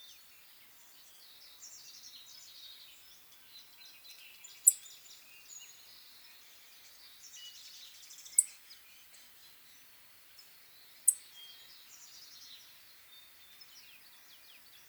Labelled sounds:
Orange-crowned Warbler (Leiothlypis celata)
- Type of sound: call